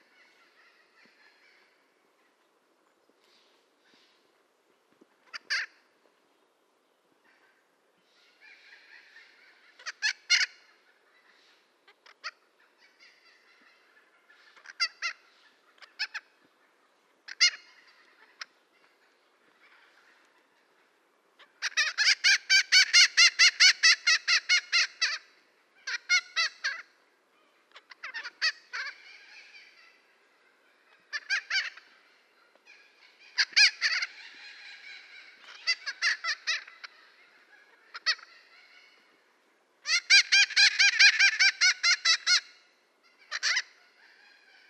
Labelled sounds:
Thick-billed Parrot (Rhynchopsitta pachyrhyncha)
- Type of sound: call